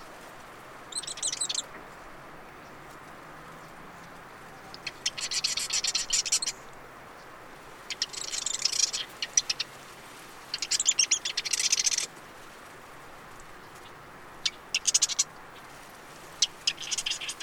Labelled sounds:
Marsh Wren (Cistothorus palustris)